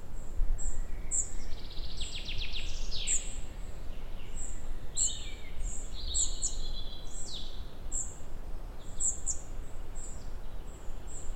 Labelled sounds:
Spotted Flycatcher (Muscicapa striata)
- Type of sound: begging call